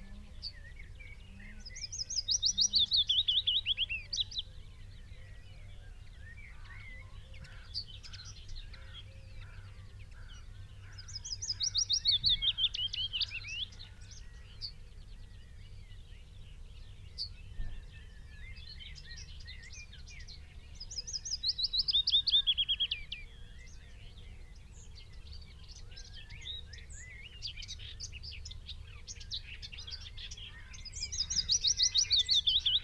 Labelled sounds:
Willow Warbler (Phylloscopus trochilus)
- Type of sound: song